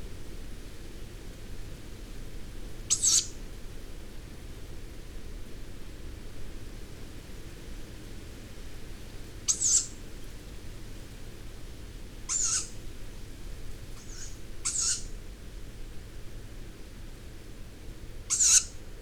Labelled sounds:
Tawny Owl (Strix aluco)
- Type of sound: call